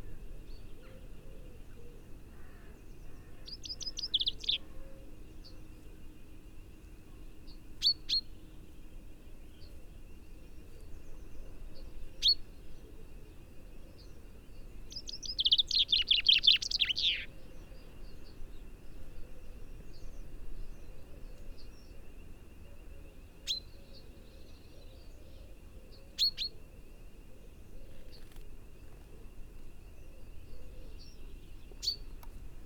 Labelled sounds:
Common Chaffinch (Fringilla coelebs)
- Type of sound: song